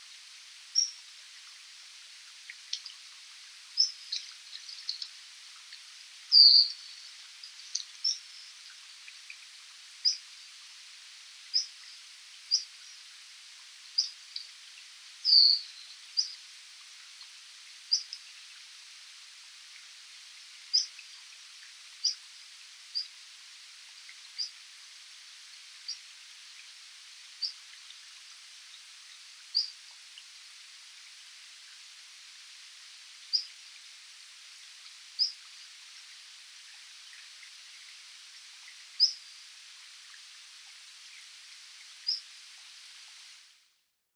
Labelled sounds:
Blue Whistling Thrush (Myophonus caeruleus)
- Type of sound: call